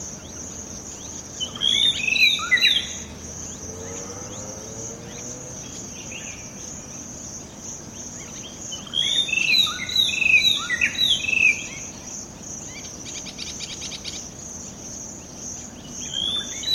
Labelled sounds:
White-browed Robin-Chat (Cossypha heuglini)
- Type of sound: song
- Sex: female, male
- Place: Hwange, Matabeleland North, Zimbabwe
- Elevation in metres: 950
- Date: 2014-11-17 18:30